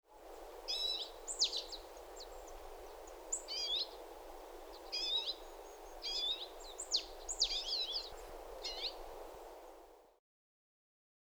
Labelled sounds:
Common Redpoll (Acanthis flammea)
- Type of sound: call
- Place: Gmina Lipowiec Kościelny, mławski, mazowieckie, Poland
- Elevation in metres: 140
- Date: 2017-01-30 09:00